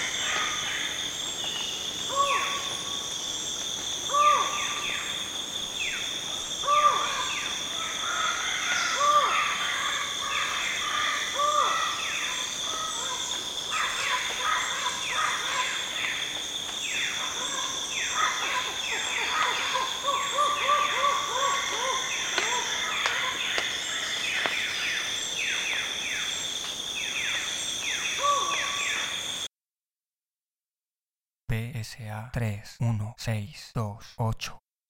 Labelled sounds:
Collared Forest Falcon (Micrastur semitorquatus)
- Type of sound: call